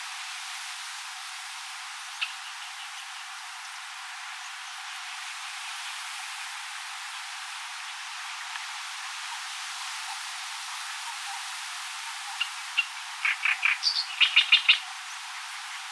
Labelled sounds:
Oriental Reed Warbler (Acrocephalus orientalis)
- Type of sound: call